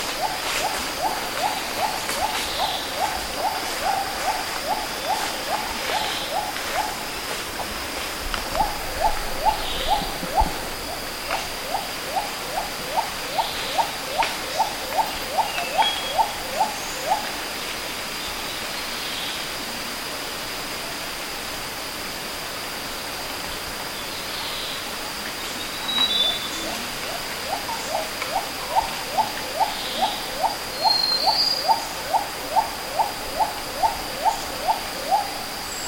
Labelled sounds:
Little Cuckoo-Dove (Macropygia ruficeps)
- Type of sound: call
- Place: Fraser's Hill, Pahang, Malaysia
- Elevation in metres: 1200
- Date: 2013-09-12 10:30